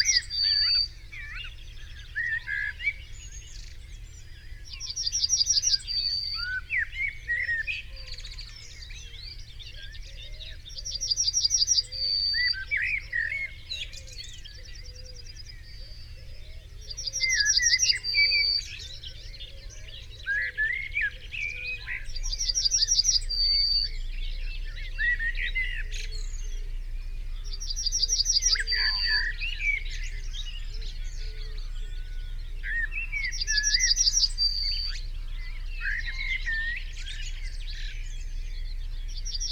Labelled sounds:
Yellowhammer (Emberiza citrinella)
- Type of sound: song